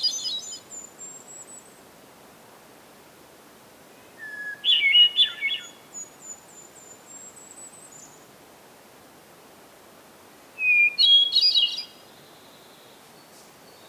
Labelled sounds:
Hermit Thrush (Catharus guttatus)
- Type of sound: song